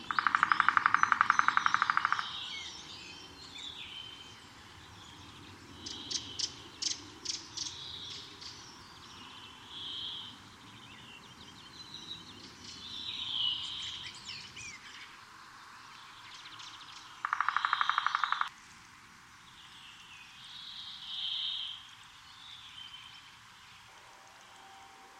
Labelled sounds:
Eurasian Three-toed Woodpecker (Picoides tridactylus)
- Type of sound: drumming
- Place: Straumsbukta SNI, Norway
- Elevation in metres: 10
- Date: 2014-05-10 06:30
- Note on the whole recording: Some noise from aeroplanes